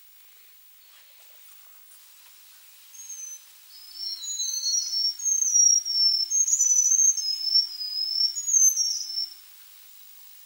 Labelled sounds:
Rufous-browed Flycatcher (Anthipes solitaris)
- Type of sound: song